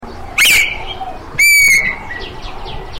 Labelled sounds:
Red-winged Tinamou (Rhynchotus rufescens)
- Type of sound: song
- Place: Goiânia, Goiás., Brazil
- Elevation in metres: 610
- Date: 2009-08-16 07:15
- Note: Lago Samambaia - Escola de Agronomia UFG